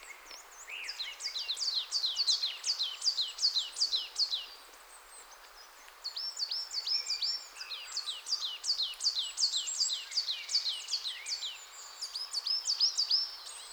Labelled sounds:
Coal Tit (Periparus ater)
- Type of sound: song